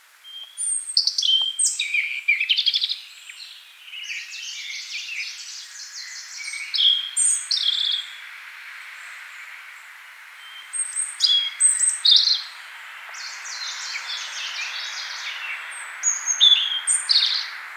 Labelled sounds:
European Robin (Erithacus rubecula)
- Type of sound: song
- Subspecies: caucasicus
- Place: Ananuri, Mtskheta-Mtianeti, Georgia
- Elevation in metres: 900
- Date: 2019-06-01 08:00